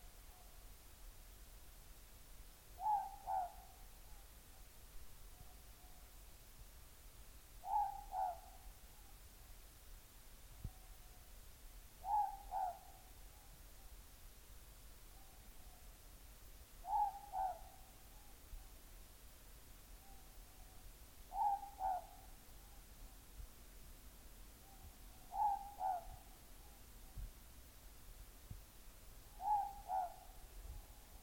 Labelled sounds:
Morepork (Ninox novaeseelandiae)
- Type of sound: call